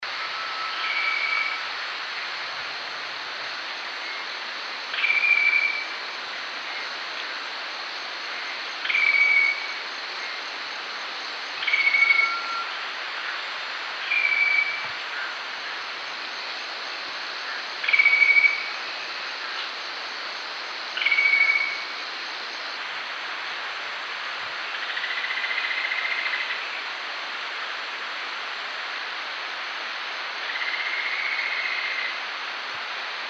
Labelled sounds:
Zimmer's Tody-Tyrant (Hemitriccus minimus)
- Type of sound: call, song
- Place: Rio Juruena, Parque Nacional do Juruena, Apiacás, Mato Grosso, Brazil
- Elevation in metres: 130
- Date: 2008-03-04 9:01
- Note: DCB 612-16e